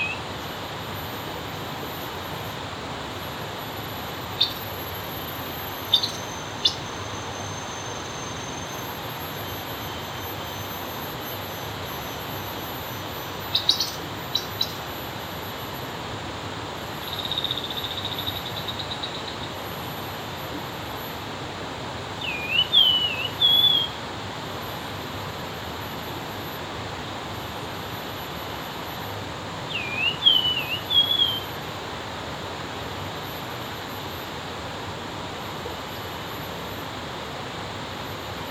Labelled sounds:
Grey-headed Babbler (Stachyris poliocephala)
- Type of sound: song